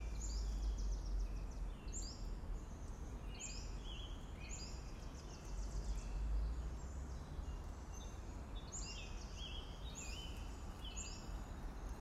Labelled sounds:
Pacific-slope Flycatcher (Empidonax difficilis)
- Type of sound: call
- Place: San Francisco Peninsula (near San Francisco), San Francisco County, California, United States
- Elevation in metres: 50
- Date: 2020-04-28 08:30